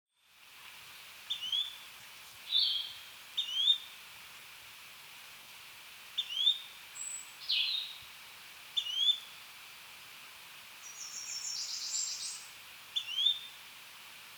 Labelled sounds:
Yellow-bellied Flycatcher (Empidonax flaviventris)
- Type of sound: call
- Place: Appalachian Trail - Saddleback Mountain, Franklin Co, Maine, United States
- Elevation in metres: 800
- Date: 2012-05-26 12:01